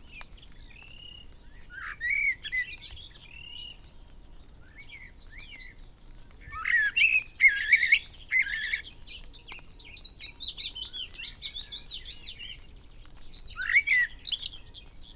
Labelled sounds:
Common Blackbird (Turdus merula)
- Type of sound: song